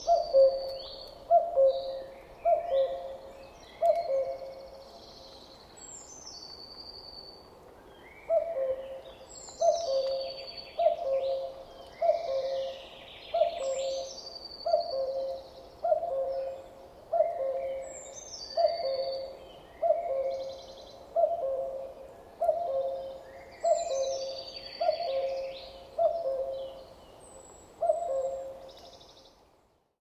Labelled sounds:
Common Cuckoo (Cuculus canorus)
- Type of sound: song
- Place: Vouillé, Vienne, Nouvelle-Aquitaine, France
- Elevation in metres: 140
- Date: 2018-05-05 07:00
- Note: Mixed forest (hardwood plot)